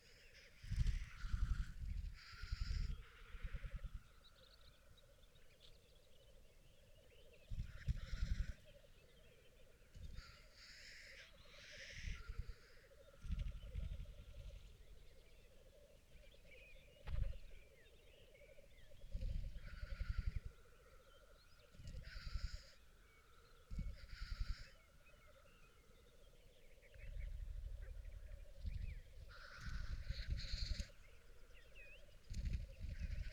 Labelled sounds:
Black Grouse (Lyrurus tetrix)